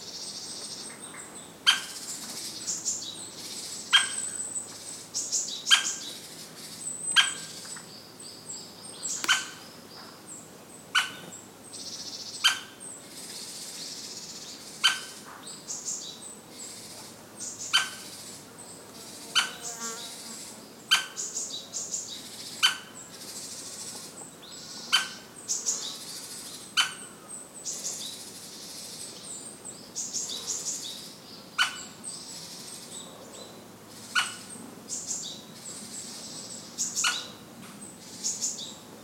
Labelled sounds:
White-backed Woodpecker (Dendrocopos leucotos)
- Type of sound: call